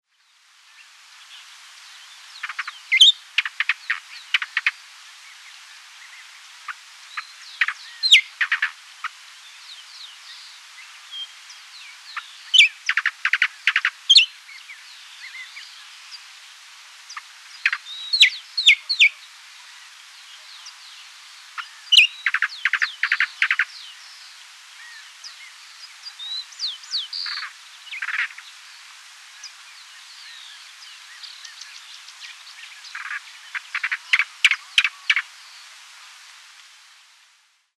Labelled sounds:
Chilean Mockingbird (Mimus thenca)
- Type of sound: song
- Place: Parque Mahuida, Region Metropolitana, Chile
- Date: 2006-09-24